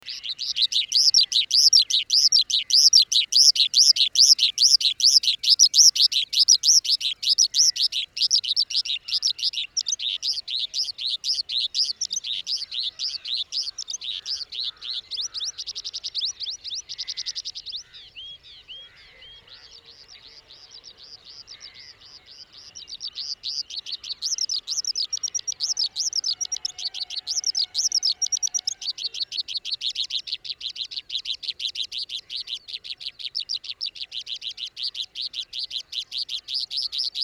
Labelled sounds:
Oriental Skylark (Alauda gulgula)
- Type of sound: song
- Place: Hessaraghatta Kere, Karnataka, India
- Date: 2019-04-03 6:12